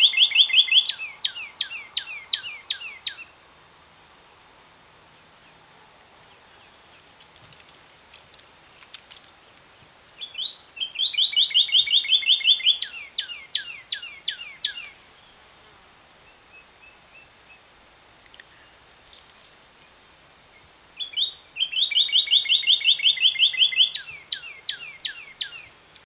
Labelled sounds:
Northern Cardinal (Cardinalis cardinalis)
- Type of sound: song